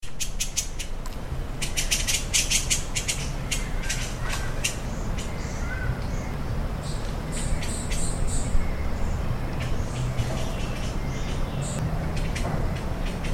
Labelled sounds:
Red-crowned Ant Tanager (Habia rubica)
- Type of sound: call
- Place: Campeche, Florianópolis, Santa Catarina state, Brazil
- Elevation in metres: 300
- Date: 2014-08-07 15:00